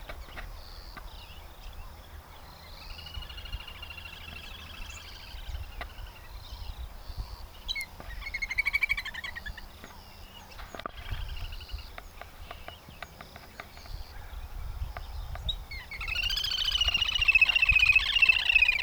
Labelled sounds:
Little Grebe (Tachybaptus ruficollis)
- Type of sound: call